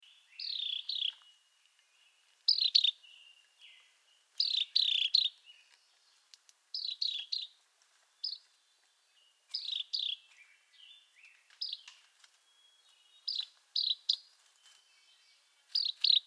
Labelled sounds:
House Wren (Troglodytes aedon)
- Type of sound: call, song
- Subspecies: cahooni
- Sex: male
- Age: adult
- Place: South Fork Cave Creek Canyon, Chiricahua Mountains, Cochise County, Arizona, United States
- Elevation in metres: 1600
- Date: 2020-07-12 08:43
- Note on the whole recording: calls and then song from an adult 1-2 m up in a thicket of maple saplings